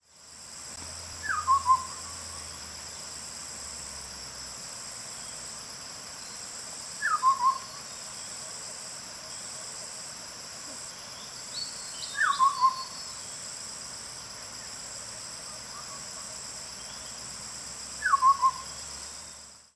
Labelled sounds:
Sunda Scimitar Babbler (Pomatorhinus bornensis)
- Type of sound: song
- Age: adult
- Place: Mt. Trusmadi Forest Reserve, Malaysia
- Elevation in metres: 1300
- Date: 2022-09-03 08:00